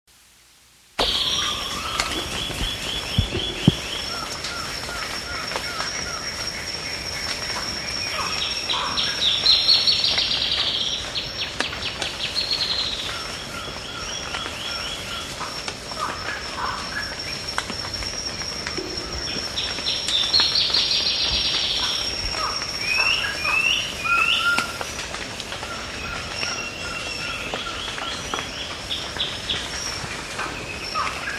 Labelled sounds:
Manu Antbird (Cercomacra manu)
- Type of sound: song
- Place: Cristalino Jungle Lodge, MT, Brazil
- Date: 2001-05-06 6:43
- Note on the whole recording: several other species are actually more prominent in this recording